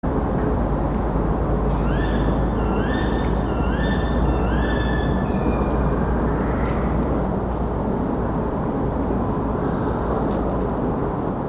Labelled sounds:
Tawny Owl (Strix aluco)
- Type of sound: call
- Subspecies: aluco
- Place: Cheboksary, gorod Cheboksary, Chuvash Republic, Russian Federation
- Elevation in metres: 160
- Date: 2019-09-01 23:30